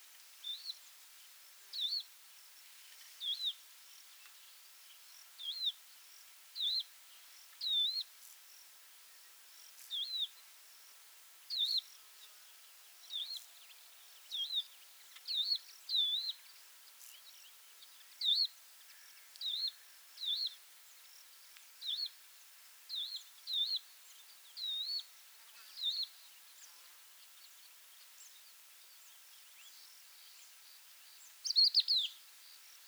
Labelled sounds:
Crested Lark (Galerida cristata)
- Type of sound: call